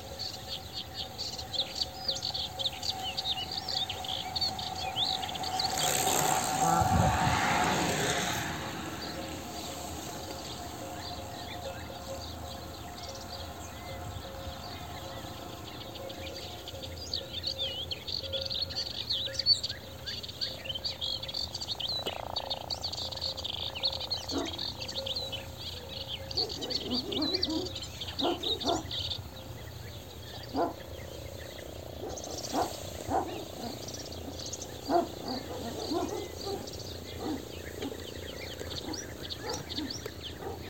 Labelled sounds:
Sardinian Warbler (Curruca melanocephala)
- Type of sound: song